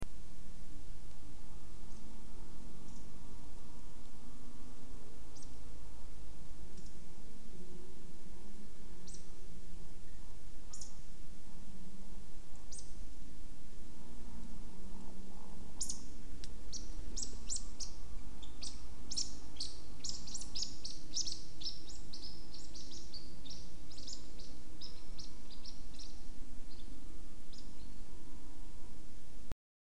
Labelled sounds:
Eurasian Woodcock (Scolopax rusticola)
- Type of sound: call, flight call
- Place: Les Ponts-de-Martel, Le Locle, Neuchâtel, Switzerland
- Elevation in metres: 1200
- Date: 2017-05-22 04:30